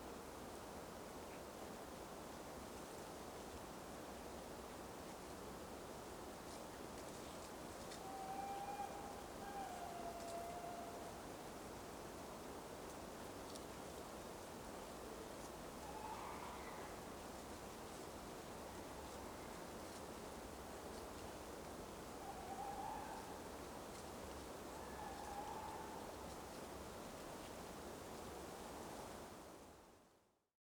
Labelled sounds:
Tawny Owl (Strix aluco)